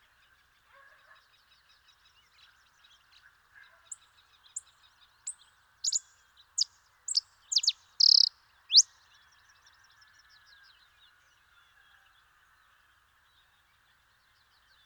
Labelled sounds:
Botteri's Sparrow (Peucaea botterii)
- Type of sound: song